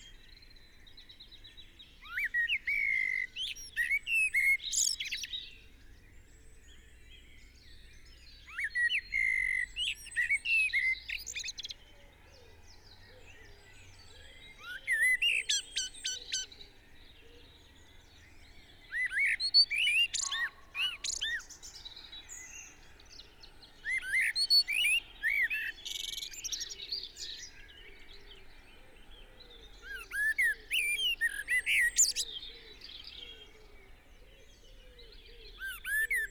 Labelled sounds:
Common Blackbird (Turdus merula)
- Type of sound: song